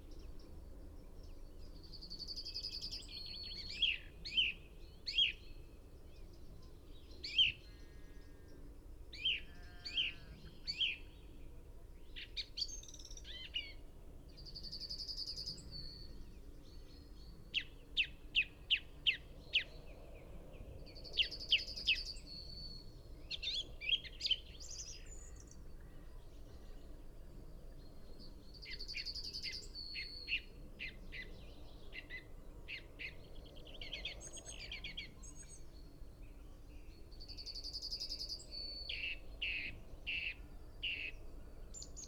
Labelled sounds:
Song Thrush (Turdus philomelos)
- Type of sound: song